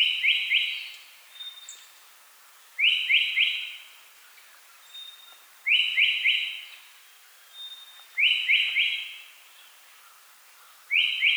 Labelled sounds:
Dusky Long-tailed Cuckoo (Cercococcyx mechowi)
- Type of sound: song